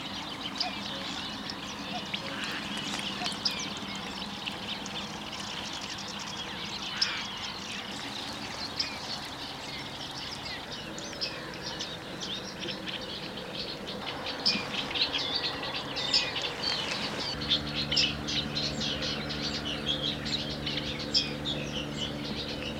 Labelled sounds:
Bearded Reedling (Panurus biarmicus)
- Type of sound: call
- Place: Genêts, Manche, Normandie, France
- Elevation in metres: 10
- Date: 2022-05-04 08:00